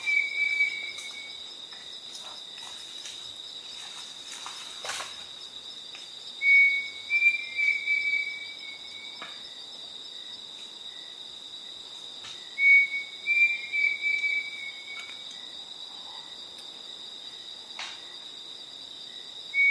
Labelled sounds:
Pavonine Cuckoo (Dromococcyx pavoninus)
- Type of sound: song